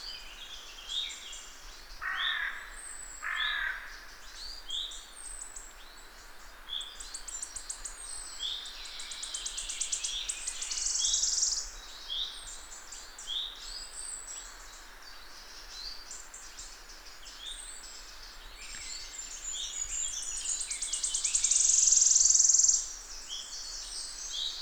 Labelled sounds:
Wood Warbler (Phylloscopus sibilatrix)
- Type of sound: song